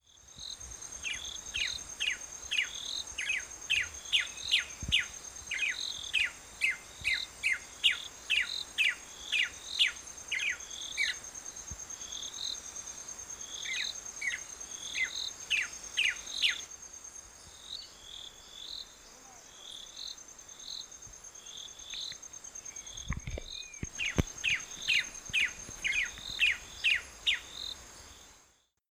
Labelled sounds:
Scarlet-rumped Cacique (Cacicus microrhynchus)
- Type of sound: call
- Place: Esquipulas, Quepos. Puntarenas, Costa Rica
- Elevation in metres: 260
- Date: 2019-07-04 16:30